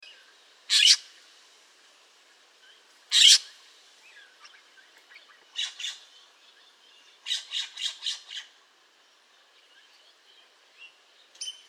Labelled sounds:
Woodhouse's Scrub Jay (Aphelocoma woodhouseii)
- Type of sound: call
- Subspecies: nevadae
- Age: juvenile
- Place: Portal, Arizona, United States
- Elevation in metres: 1400
- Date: 2022-07-24 13:00
- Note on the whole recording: several recently-arrived wintering birds (short-distance movement), all or mostly juvenile , calling